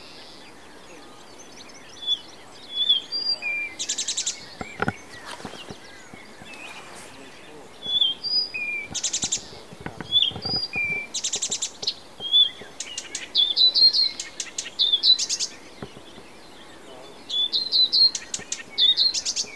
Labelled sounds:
Blyth's Reed Warbler (Acrocephalus dumetorum)